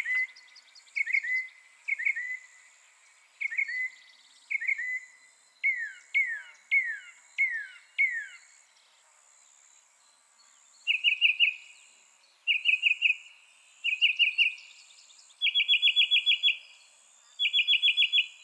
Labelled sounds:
Northern Mockingbird (Mimus polyglottos)
- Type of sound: song